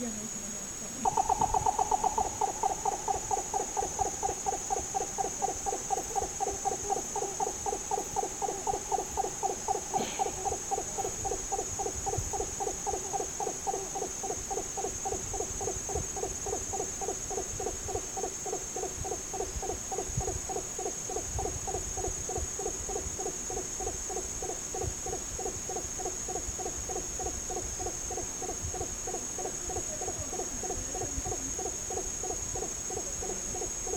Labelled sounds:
Great Blue Turaco (Corythaeola cristata)
- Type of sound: call
- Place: Nyungwe NP, Rwanda
- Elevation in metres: 1100
- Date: 2018-01-21 18:00
- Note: This is a dublicate of XC419778